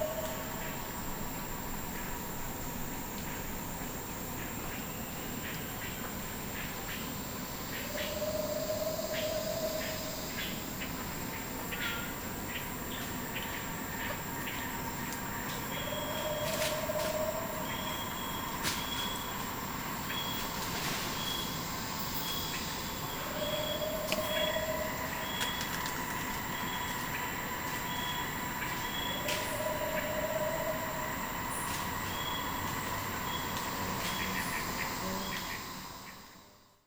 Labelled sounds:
Golden-whiskered Barbet (Psilopogon chrysopogon)
- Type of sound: song